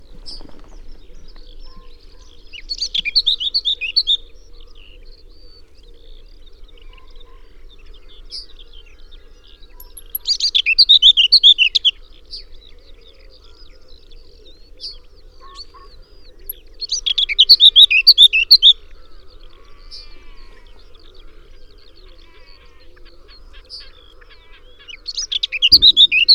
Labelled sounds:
Lesser Whitethroat (Curruca curruca)
- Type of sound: song
- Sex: male
- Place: Ryedale District (near Helperthorpe), North Yorkshire, England, United Kingdom
- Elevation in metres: 80
- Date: 2009-05-17 05:37
- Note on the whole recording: Lesser whitethroat song ... not filtered ... parabolic ... traffic noise